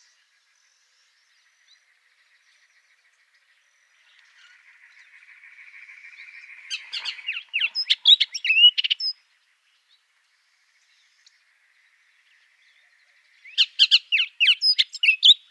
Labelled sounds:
Bullock's Oriole (Icterus bullockii)